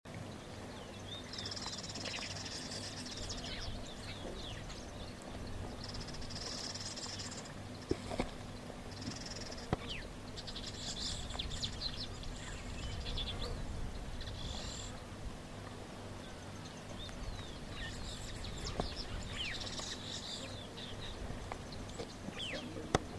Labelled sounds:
Little Weaver (Ploceus luteolus)
- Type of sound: call
- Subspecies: luteolus
- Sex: male
- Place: Mole National Park, Ghana
- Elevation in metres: 460
- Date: 2013-04-03 08:00
- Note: Nice to get one calling near the park HQ